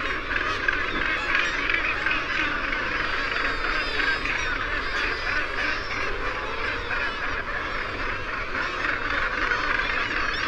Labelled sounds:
Black-legged Kittiwake (Rissa tridactyla)